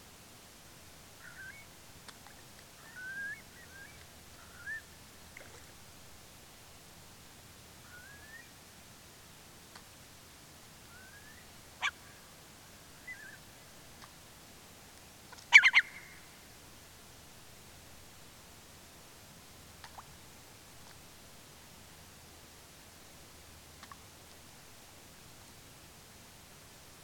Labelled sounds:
Eurasian Curlew (Numenius arquata)